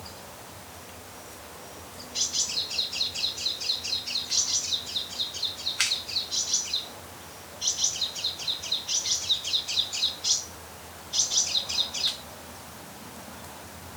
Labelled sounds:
Common Waxbill (Estrilda astrild)
- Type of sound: song
- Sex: male
- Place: Santiago (near Tavira), Tavira, Faro, Portugal
- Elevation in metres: 10
- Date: 2018-10-12 15:32